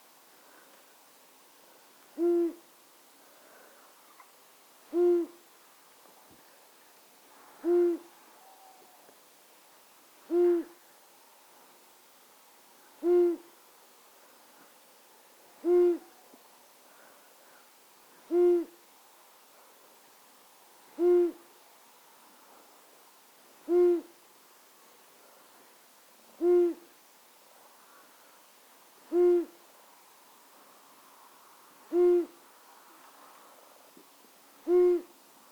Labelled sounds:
Long-eared Owl (Asio otus)
- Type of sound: song